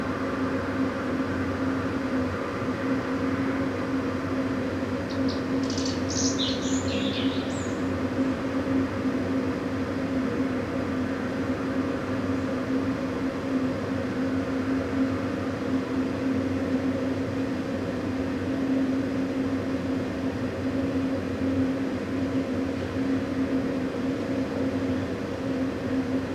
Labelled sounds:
Common Redstart (Phoenicurus phoenicurus)
- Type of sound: song
- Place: Castelnau-le-Lez, Hérault, Occitanie, France
- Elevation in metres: 40
- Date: 2020-04-14 01:30
- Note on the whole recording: The first strophe is also on XC545700. For me it's of Common Redstart and not of Black Redstart. First two notes (like alarm call of Common) and last high-pitched note (falciform) is quite typical of Common, imho. Also compare with XC548767